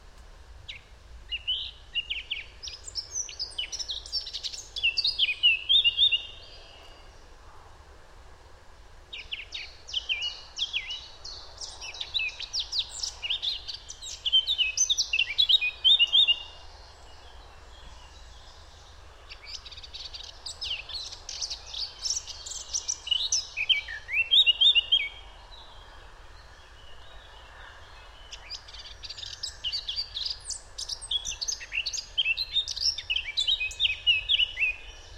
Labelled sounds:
Eurasian Blackcap (Sylvia atricapilla)
- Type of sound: call
- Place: Bonrepos, Hautes-Pyrénées, Occitanie, France
- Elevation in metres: 500
- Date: 2017-06-03 13:30
- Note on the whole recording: wildtronics mono amplified DR05 Mimicry of song thrush and European Blackbird, at least